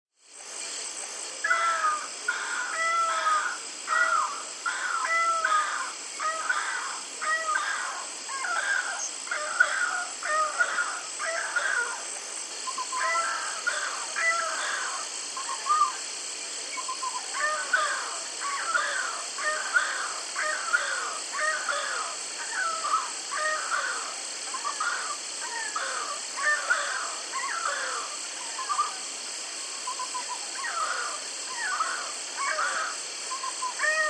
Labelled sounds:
Pale-vented Bush-hen (Amaurornis moluccana)
- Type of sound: song
- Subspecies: moluccana
- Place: near Malagufuk, Klasow Valley, Sorong, Papua Barat, Indonesia
- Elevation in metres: 100
- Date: 2019-08-20 18:00
- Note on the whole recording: Pair responding to playback in tall grass in village